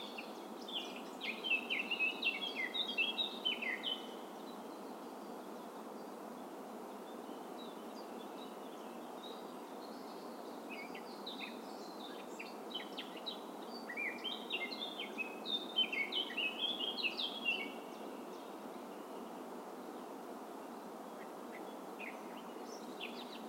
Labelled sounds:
Eurasian Blackcap (Sylvia atricapilla)
- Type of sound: song